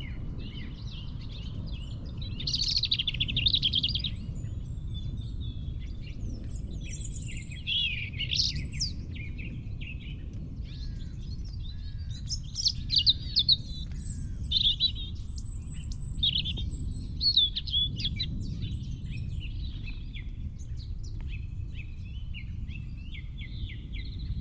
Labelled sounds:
European Robin (Erithacus rubecula)
- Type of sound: song